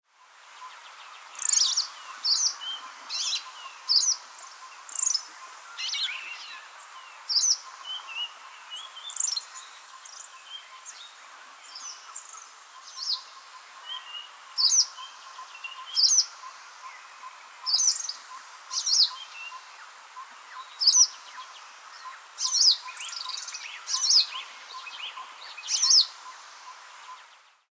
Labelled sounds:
Streaky Seedeater (Crithagra striolata)
- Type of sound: call, flight call
- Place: Mgahinga National Park, Kisoro, Uganda
- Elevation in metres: 2400
- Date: 2015-02-24 08:10
- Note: Two individuals calling. Habitat: secondary growth forest